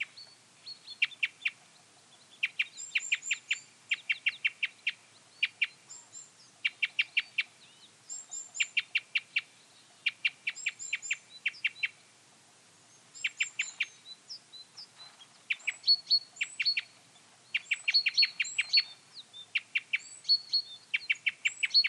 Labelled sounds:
Parrot Crossbill (Loxia pytyopsittacus)